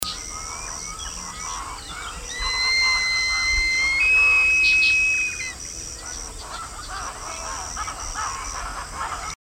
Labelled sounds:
Great Black Hawk (Buteogallus urubitinga)
- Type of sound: call
- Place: 10 km S Pocone on Transpantaneira, Mato Grosso, Brazil
- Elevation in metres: 120
- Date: 2000-09-18 06:45
- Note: Single bird in a tree in pasture - same bird as in XC84964